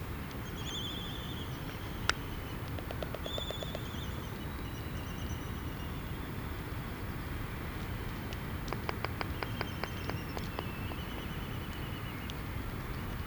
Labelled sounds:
Black-footed Albatross (Phoebastria nigripes)
- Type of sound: call